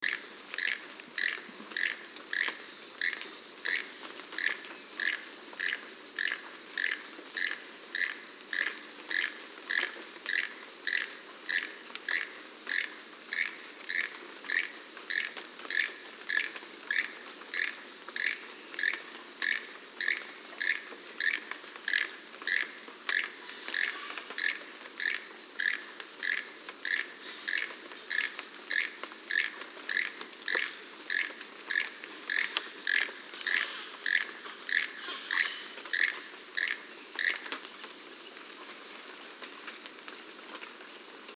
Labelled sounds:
Keel-billed Toucan (Ramphastos sulfuratus)
- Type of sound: song
- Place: La Fortuna, San Carlos Canton, Alajuela, Costa Rica
- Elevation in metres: 550
- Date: 1997-12-01